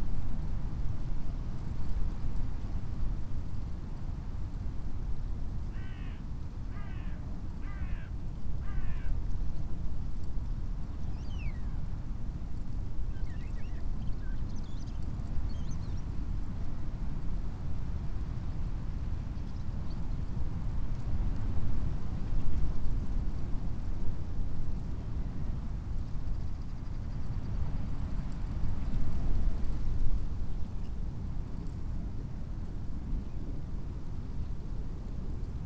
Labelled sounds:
Common Starling (Sturnus vulgaris)